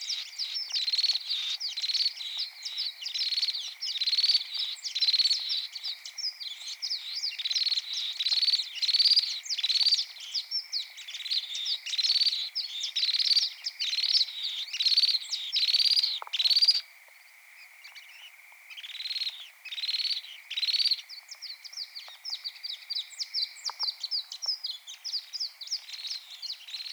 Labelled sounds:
White-chinned Thistletail (Asthenes fuliginosa)
- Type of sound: song
- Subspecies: peruviana
- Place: Cresta San Lorenzo, Amazonas, Peru
- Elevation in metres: 3100
- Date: 2023-03-09 09:00